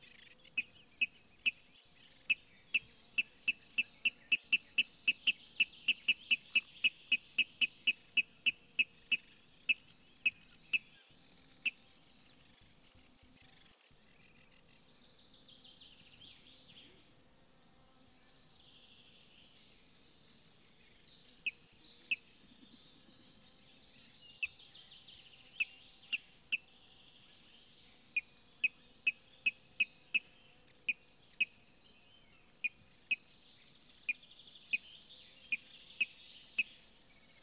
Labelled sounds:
Water Rail (Rallus aquaticus)
- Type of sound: call
- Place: Stora Holmsjön, Borlänge, Sweden
- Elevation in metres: 110
- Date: 2017-06-04 04:41